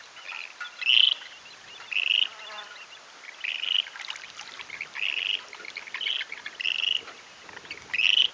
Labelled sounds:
Clark's Grebe (Aechmophorus clarkii)
- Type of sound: call
- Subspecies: clarkii
- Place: Lake Balmorhea, Reeves, Texas, United States
- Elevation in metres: 950
- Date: 2011-08-02 12:15
- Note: unsure about subspecies